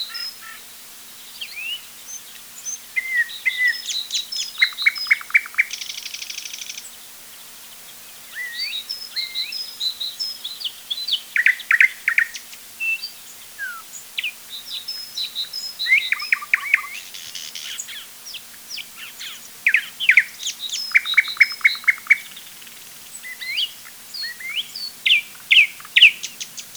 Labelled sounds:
Thrush Nightingale (Luscinia luscinia)
- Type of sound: song